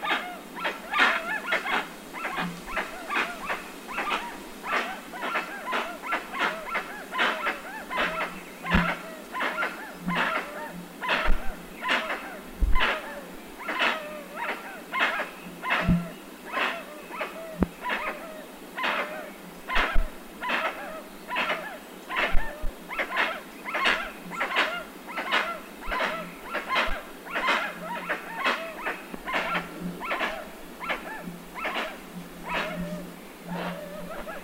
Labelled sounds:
Dusky-legged Guan (Penelope obscura)
- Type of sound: alarm call